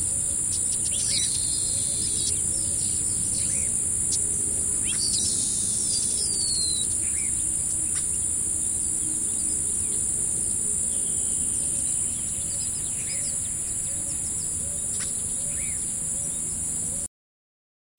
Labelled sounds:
Yellow-hooded Blackbird (Chrysomus icterocephalus)